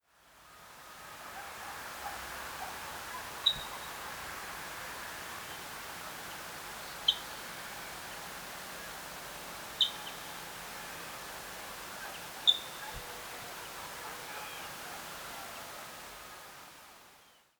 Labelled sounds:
Little Grebe (Tachybaptus ruficollis)
- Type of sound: call
- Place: Mata Nacional das Dunas de Vila Real de Santo António (near Vila Real de Santo António), Vila Real de Santo António, Faro, Portugal
- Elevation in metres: 0
- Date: 2020-01-05 08:48
- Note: Recorder: Zoom H1n. External Microphone: BOYA BY-MM1 Editing: Audacity (High-pass filter 2000Hz/6dB, sound normalized to -3dB)